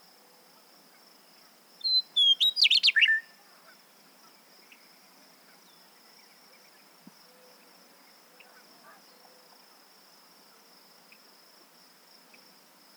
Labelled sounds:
Western Meadowlark (Sturnella neglecta)
- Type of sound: song